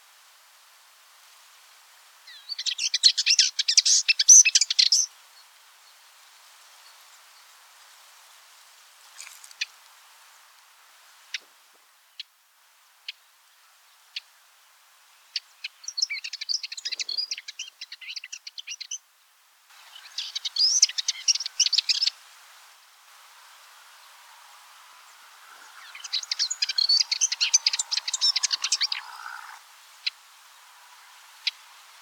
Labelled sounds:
Eastern Subalpine Warbler (Curruca cantillans)